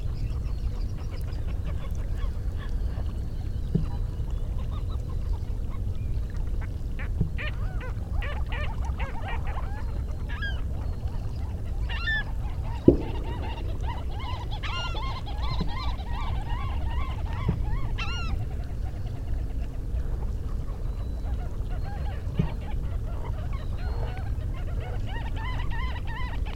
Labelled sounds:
Marbled Godwit (Limosa fedoa)
- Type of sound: call